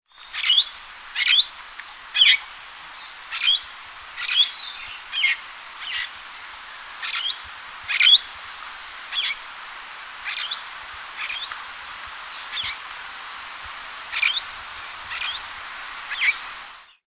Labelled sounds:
Blue-headed Parrot (Pionus menstruus)
- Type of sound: call
- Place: RNA El Paujil, Santander, Colombia
- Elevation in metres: 310
- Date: 2011-02-03 07:15